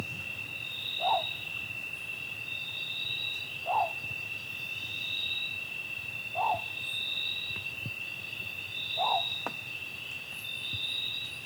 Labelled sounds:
Long-whiskered Owlet (Xenoglaux loweryi)
- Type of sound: song
- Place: Yambrasbamba District (near Yambrasbamba), Bongará Province, Amazonas, Peru
- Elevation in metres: 2200
- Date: 2023-11-09 20:00